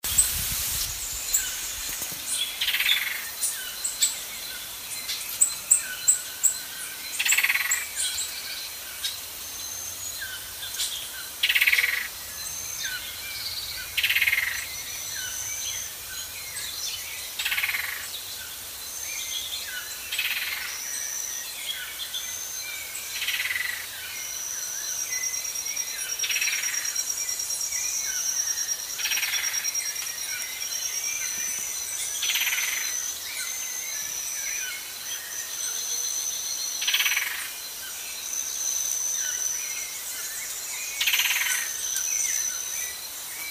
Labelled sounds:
Slaty Spinetail (Synallaxis brachyura)
- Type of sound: call
- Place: Arenal Observatory Lodge, Fortuna, Costa Rica
- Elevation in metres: 750
- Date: 2016-07-26 07:00
- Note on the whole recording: Calling from dense shrubs on edge of forest near a manicured garden from about10-15ft. Calls prior to the recording were unsolicited and while the bird was still calling I played the call from my phone to verify ID of the bird. I think the level of intensity in the recording is probably related to the call I played but it was doing the same call in a more spaced out fashion before playback, likely in response to my proximity